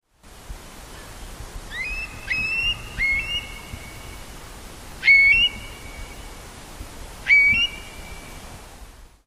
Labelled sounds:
Long-billed Curlew (Numenius americanus)
- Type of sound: call, song
- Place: Bell Rd., Fraser-Fort George, British Columbia, Canada
- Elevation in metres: 750
- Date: 2011-05-01 09:00
- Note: One of several birds displaying in hay meadows